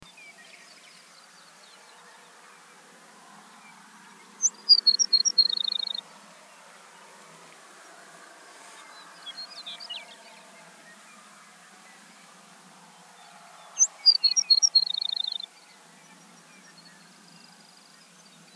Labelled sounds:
Baird's Sparrow (Centronyx bairdii)
- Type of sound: song
- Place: BLM grasslands, north of Glasgow, Valley County, Montana, United States
- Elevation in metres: 850
- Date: 2017-05-30 06:57